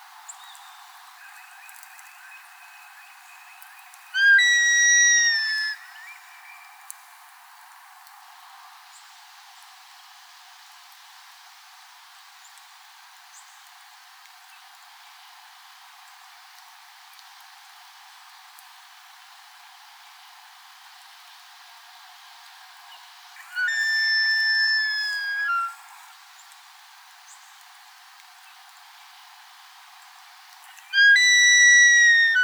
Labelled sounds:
Chaco Eagle (Buteogallus coronatus)
- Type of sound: song